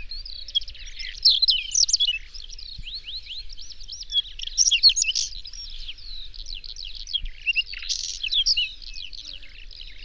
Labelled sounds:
Whinchat (Saxicola rubetra)
- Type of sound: song